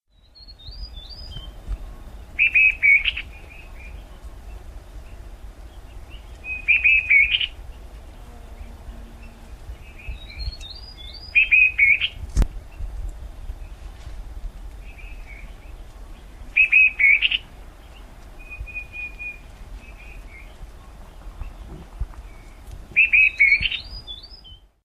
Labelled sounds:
Streak-breasted Scimitar Babbler (Pomatorhinus ruficollis)
- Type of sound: call
- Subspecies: stridulus
- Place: Meitian Zhou, Wuyuan, Jiangxi Province, China
- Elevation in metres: 80
- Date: 2011-12-19 09:30